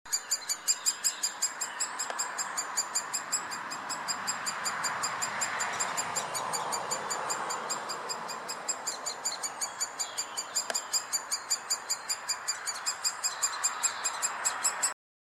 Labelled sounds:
Great Spotted Woodpecker (Dendrocopos major)
- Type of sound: begging call
- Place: Saarpfalz-Kreis (near Blieskastel), Saarland, Germany
- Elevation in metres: 240
- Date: 2015-05-30 17:36